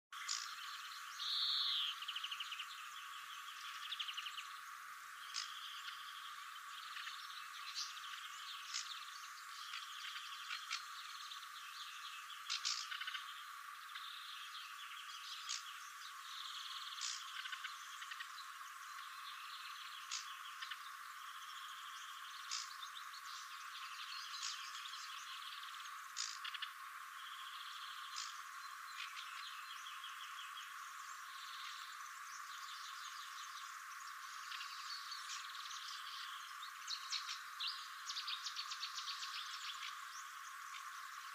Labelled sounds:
Sedge Warbler (Acrocephalus schoenobaenus)
- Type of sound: call, song
- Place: parque del alamillo, sevilla, andalucía, Spain
- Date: 2015-04-06